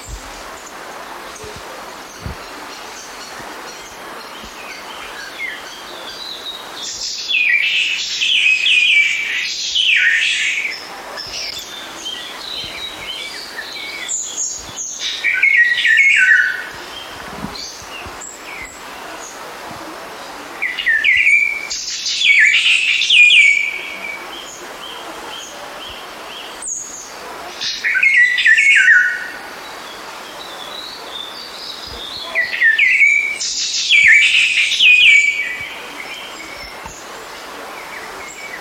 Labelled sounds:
Malia (Malia grata)
- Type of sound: song